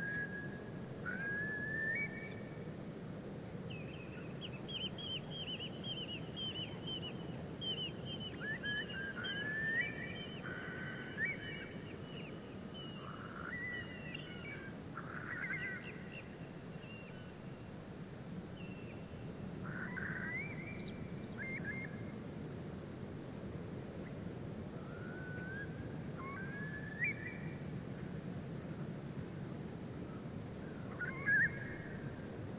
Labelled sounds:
Redwing (Turdus iliacus)
- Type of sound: nocturnal flight call